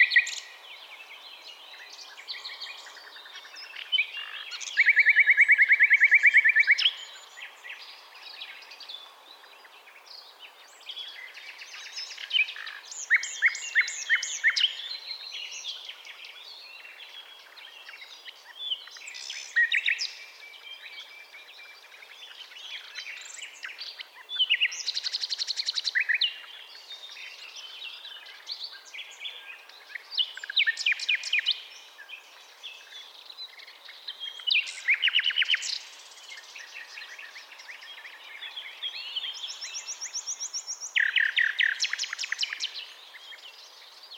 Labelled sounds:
Common Nightingale (Luscinia megarhynchos)
- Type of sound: song